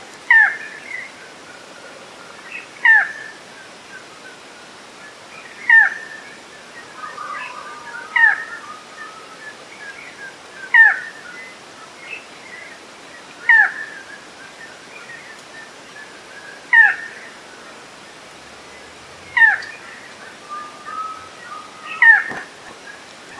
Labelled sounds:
Barred Forest Falcon (Micrastur ruficollis)
- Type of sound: song
- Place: Estreito, Maranhão Fazenda Posse, Brazil
- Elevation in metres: 300
- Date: 2019-07-16 6:13